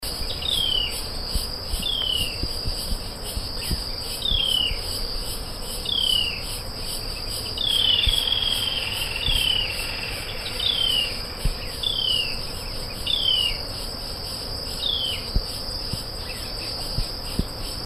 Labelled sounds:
Rufous-sided Crake (Laterallus melanophaius)
- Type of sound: call
- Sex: female
- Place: Brazil Piracicaba, São Paulo, Brazil
- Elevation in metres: 460
- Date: 2013-02-26 09:00